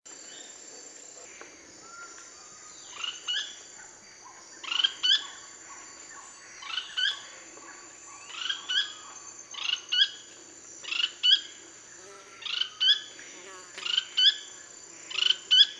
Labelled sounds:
Chestnut-throated Spinetail (Synallaxis cherriei)
- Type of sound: call
- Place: Cristalino Jungle Lodge, MT, Brazil
- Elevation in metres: 260
- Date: 2003-11-26 06:24
- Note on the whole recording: terra firme forest - in bamboo and vine tangles - natural and after playback